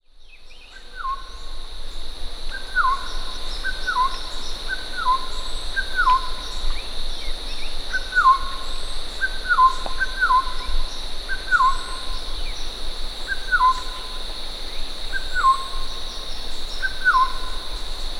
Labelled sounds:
Philippine Oriole (Oriolus steerii)
- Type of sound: song
- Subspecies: samarensis
- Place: PICOP, Philippines
- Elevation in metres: 150